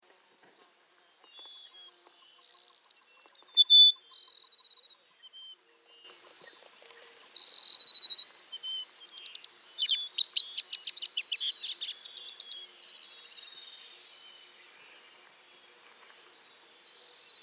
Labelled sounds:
Cassin's Sparrow (Peucaea cassinii)
- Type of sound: song
- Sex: male
- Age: adult
- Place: Leslie Creek (lower), Cochise County, Arizona, United States
- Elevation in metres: 1300
- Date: 2022-08-14 06:14
- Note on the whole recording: different from the one recorded earlier this morning; every song was a flight song except one very short one from a perch, and one flight song was finished from a perched position after starting in flight; apparent excited interaction calls after 0:07,(which I have amplified greatly), but what was happening was out of sight on or close to the ground